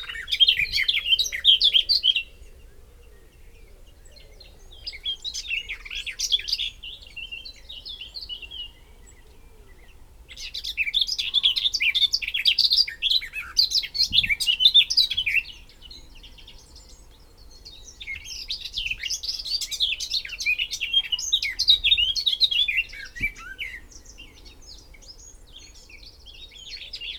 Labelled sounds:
Garden Warbler (Sylvia borin)
- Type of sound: song